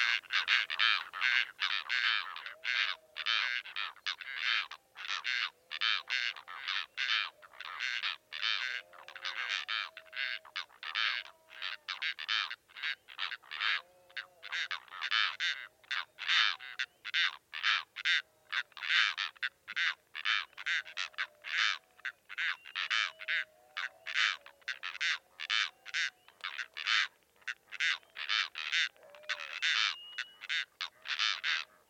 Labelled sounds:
Blue Korhaan (Eupodotis caerulescens)